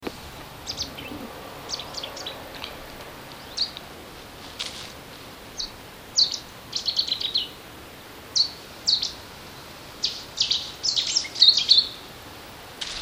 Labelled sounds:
Cetti's Warbler (Cettia cetti)
- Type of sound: song
- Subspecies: cetti
- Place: Biscarrosse, Landes, Aquitaine, France
- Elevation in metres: 20
- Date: 2013-10-03 11:30
- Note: Bird singing from pine and oak trees along a stream between two lakes. Aquatic vegetation with thick reedbed